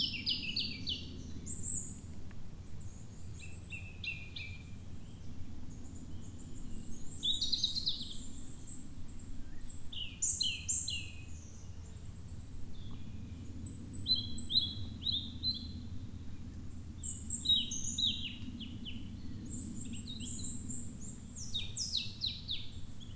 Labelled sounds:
European Robin (Erithacus rubecula)
- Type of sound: song
- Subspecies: superbus
- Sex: male
- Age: adult
- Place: Monte de Las Vueltas (Anaga), Tenerife, Canary Islands, Spain
- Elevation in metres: 650
- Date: 2023-09-05 13:00
- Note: A bird singing inside the dense laurel forest